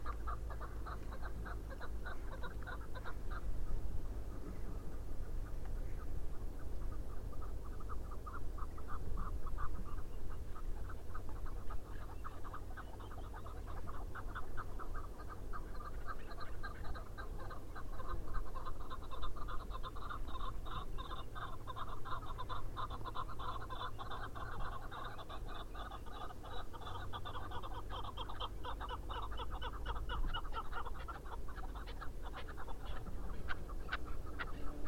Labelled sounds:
Chukar Partridge (Alectoris chukar)
- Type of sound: call, song
- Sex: female, male
- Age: adult, juvenile
- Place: Warila Pass, Leh, India
- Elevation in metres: 4700
- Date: 2023-08-08 07:30